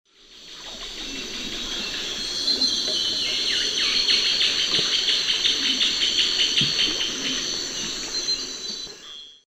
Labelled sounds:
Amazon Kingfisher (Chloroceryle amazona)
- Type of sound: song
- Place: Orellana: Laguna Añangu ('Napo Wildlife Center'), s-bank Río Napo, Ecuador
- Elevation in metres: 225